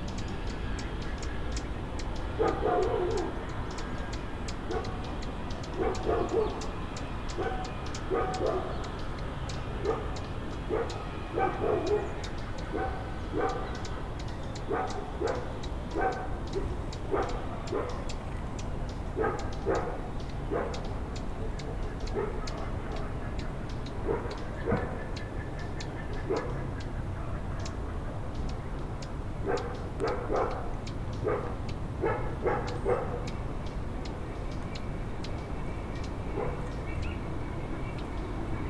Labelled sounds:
Patagonian Sierra Finch (Phrygilus patagonicus)